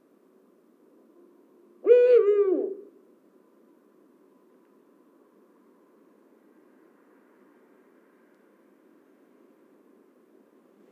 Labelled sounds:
Eurasian Eagle-Owl (Bubo bubo)
- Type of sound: song